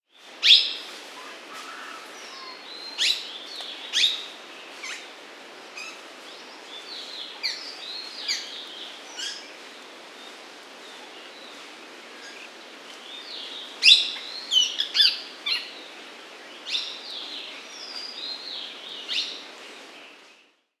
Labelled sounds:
Plum-headed Parakeet (Psittacula cyanocephala)
- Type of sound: call, song
- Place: Bardia National Park, Bheri, Mid-Western Region, Nepal
- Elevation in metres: 180
- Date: 2012-12-04 14:30